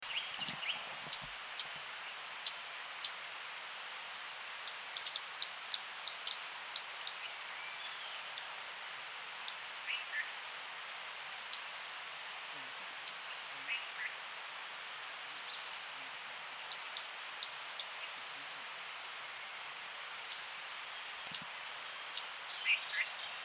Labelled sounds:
Pale-billed Flowerpecker (Dicaeum erythrorhynchos)
- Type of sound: call
- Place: Chinnar Wildlife Sanctuary area, Idukki, Kerala, India
- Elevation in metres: 750
- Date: 2016-02-06 09:03